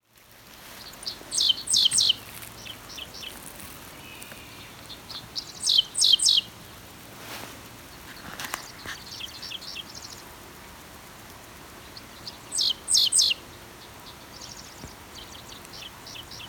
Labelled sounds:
Dickcissel (Spiza americana)
- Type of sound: song
- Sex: male
- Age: adult
- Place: St Vrain Rd, Boulder Cty, Colorado, United States
- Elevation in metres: 1600
- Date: 2021-06-30 18:05
- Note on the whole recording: Natural vocalization from a damp medium height grassy field. Birds 3 & 4